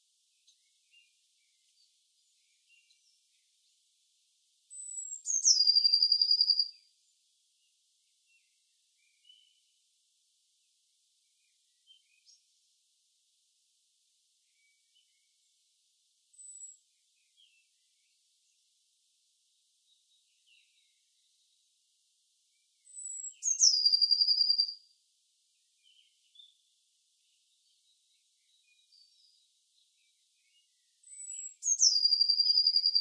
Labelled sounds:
Eurasian Blue Tit (Cyanistes caeruleus)
- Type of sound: song